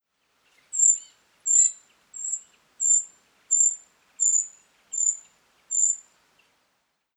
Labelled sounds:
Eurasian Treecreeper (Certhia familiaris)
- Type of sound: call
- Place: Sönnerstgrundet, Umeå, Västerbottens län, Sweden
- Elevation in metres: 0
- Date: 2021-08-28 06:00